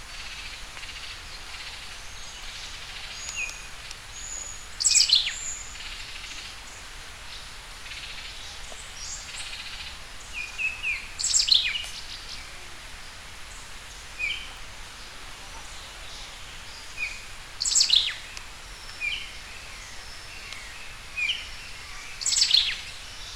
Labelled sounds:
Yellow-throated Euphonia (Euphonia hirundinacea)
- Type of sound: song